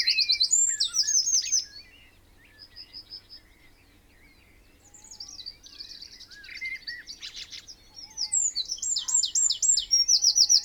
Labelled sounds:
Common Blackbird (Turdus merula)